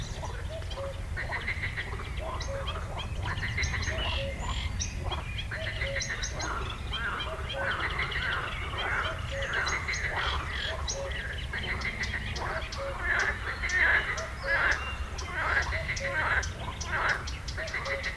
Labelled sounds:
Eurasian Reed Warbler (Acrocephalus scirpaceus)
- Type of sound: song
- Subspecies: scirpaceus
- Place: Marais de l'Etournel, Pougny, Ain, France
- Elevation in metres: 340
- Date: 2013-05-06 20:30